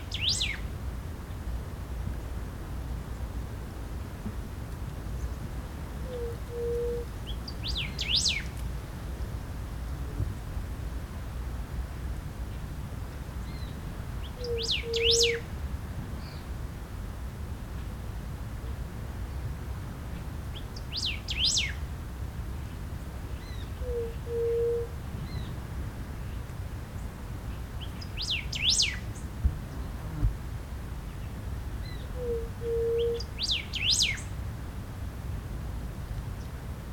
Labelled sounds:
Golden-billed Saltator (Saltator aurantiirostris)
- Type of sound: song